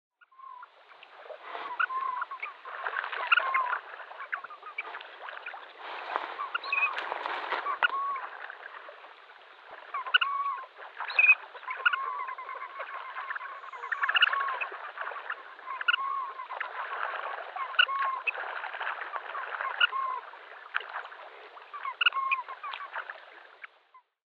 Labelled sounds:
Silvery Grebe (Podiceps occipitalis)
- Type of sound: call
- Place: Laguna near Lagunillas, Jujuy, Argentina
- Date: 2013-10-18 08:00